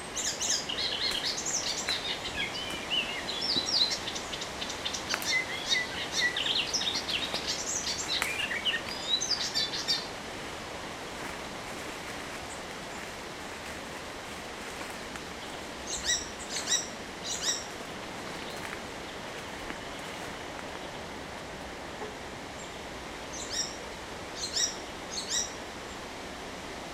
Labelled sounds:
Icterine Warbler (Hippolais icterina)